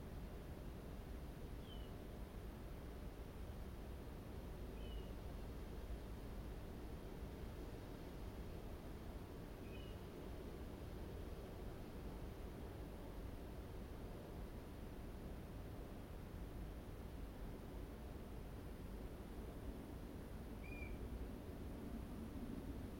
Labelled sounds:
European Golden Plover (Pluvialis apricaria)
- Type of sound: flight call
- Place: Kleve (near Weeze), Düsseldorf, Nordrhein-Westfalen, Germany
- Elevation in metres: 30
- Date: 2019-11-23 03:22